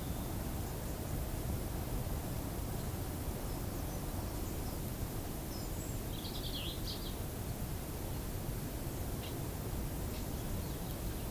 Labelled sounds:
Eurasian Reed Warbler (Acrocephalus scirpaceus)
- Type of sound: call